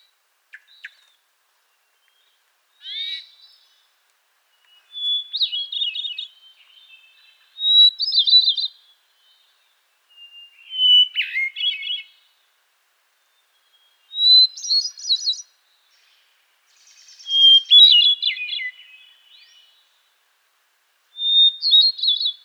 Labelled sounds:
Hermit Thrush (Catharus guttatus)